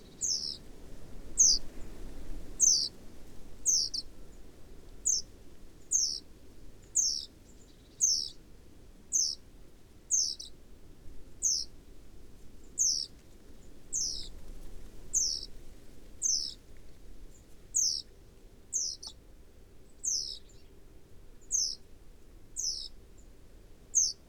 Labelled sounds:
Great Tit (Parus major)
- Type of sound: call